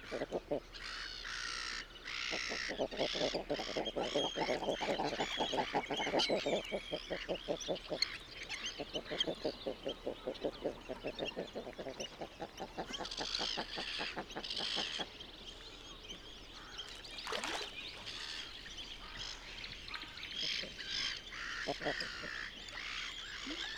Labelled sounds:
Common Eider (Somateria mollissima)
- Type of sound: call